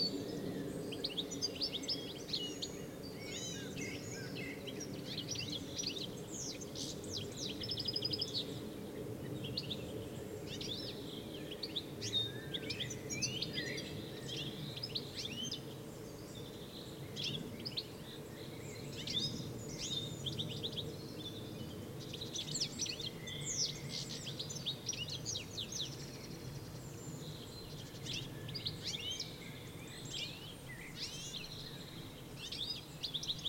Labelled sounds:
European Goldfinch (Carduelis carduelis)
- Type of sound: song